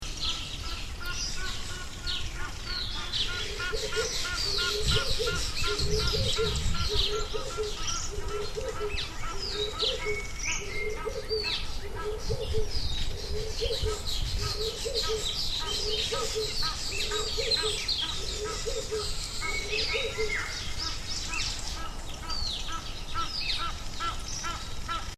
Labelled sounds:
Egyptian Goose (Alopochen aegyptiaca)
- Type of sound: call
- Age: adult
- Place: Underberg area, Kwazulu-Natal, South Africa
- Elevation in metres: 1600
- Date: 2010-08-17 07:00
- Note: Recorded early morning from inside Khotso dormitory. This species was seen but not during the recording. Recorded with Zoom H2 digital recorder in mp3 format; normalized